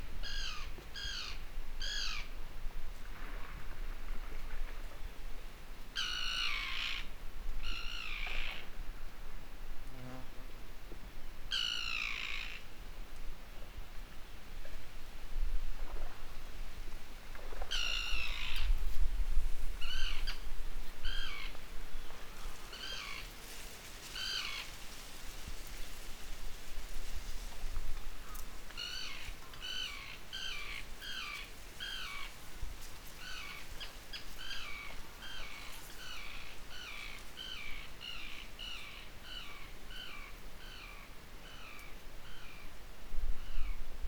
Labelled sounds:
Common Tern (Sterna hirundo)
- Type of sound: alarm call, call
- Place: Görlitz (near Hähnichen), Dresden, Sachsen, Germany
- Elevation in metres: 150
- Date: 2018-08-11 15:30